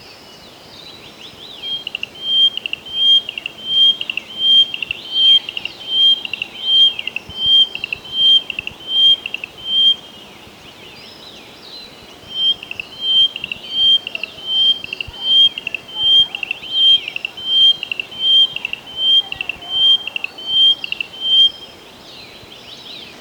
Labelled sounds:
Taiwan Bush Warbler (Locustella alishanensis)
- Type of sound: song
- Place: Xitou, Taiwan
- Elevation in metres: 1200
- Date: 1984-07-12 12:15